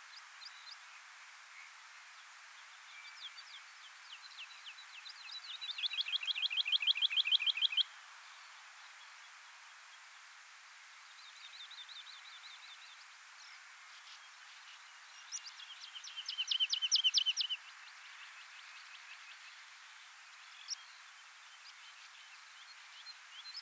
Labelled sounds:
Woodlark (Lullula arborea)
- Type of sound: display flight